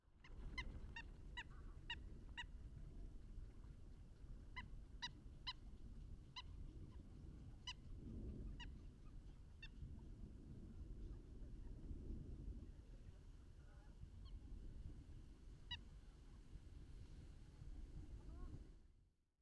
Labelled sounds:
Black-tailed Godwit (Limosa limosa)
- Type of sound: flight call
- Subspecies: melanuroides
- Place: Khalkhgol, Dornod, Mongolia
- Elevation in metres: 700
- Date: 2022-09-11 11:00